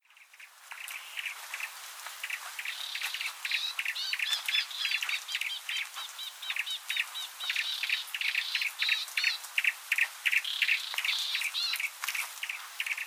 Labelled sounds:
Yellow-breasted Apalis (Apalis flavida)
- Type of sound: call, song
- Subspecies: pugnax
- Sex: female, male
- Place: Mt. Longonot Hiking Trail (lower slopes), Kenya
- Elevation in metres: 2200
- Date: 2017-08-13 14:51
- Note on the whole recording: Two pairs, aggressive behaviour and pursuit in Leleshwa (T. camphoratus) woodland. Recorded using iPhone 5s, amplified